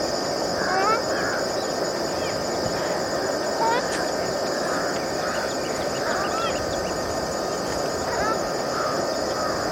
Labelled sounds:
Ruddy Shelduck (Tadorna ferruginea)
- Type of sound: call
- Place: Kavadi Pat, Pune, Maharashtra, India
- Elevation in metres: 550
- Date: 2011-01-19 10:51